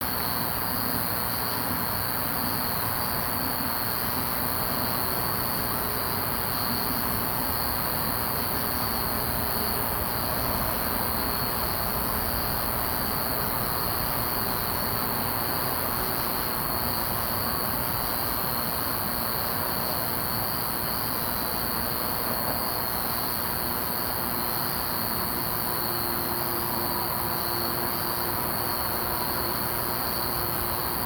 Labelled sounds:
Round-tipped Conehead (Neoconocephalus retusus)